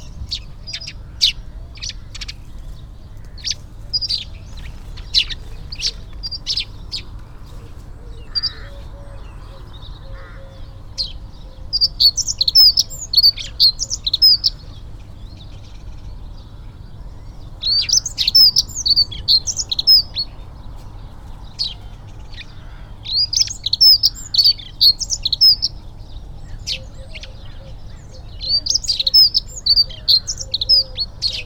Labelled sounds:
Eurasian Tree Sparrow (Passer montanus)
- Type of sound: call